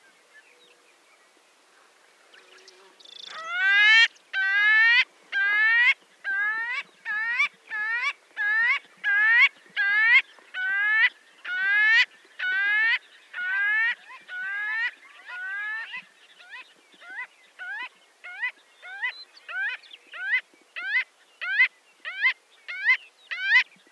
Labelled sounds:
Marbled Godwit (Limosa fedoa)
- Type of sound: display flight